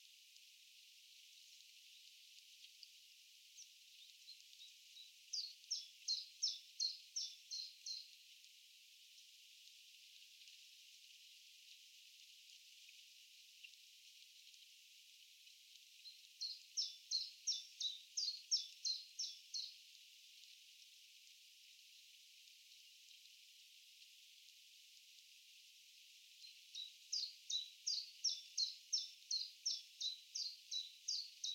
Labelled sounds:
Common Chiffchaff (Phylloscopus collybita)
- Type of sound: song